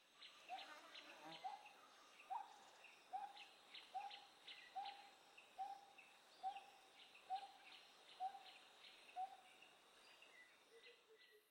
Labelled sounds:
Yellow-billed Barbet (Trachyphonus purpuratus)
- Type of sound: song
- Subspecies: purpuratus
- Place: Forêt d'Ebogo, Nyong-et-So, Cameroon
- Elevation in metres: 650
- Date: 2015-10-18 13:00